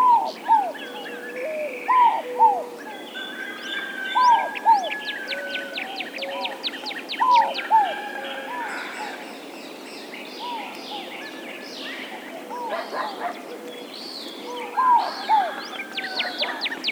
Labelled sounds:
Inca Dove (Columbina inca)